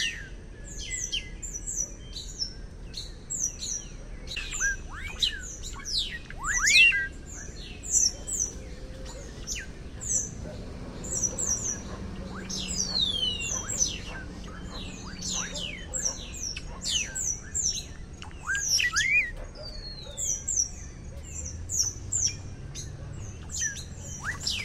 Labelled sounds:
Melodious Blackbird (Dives dives)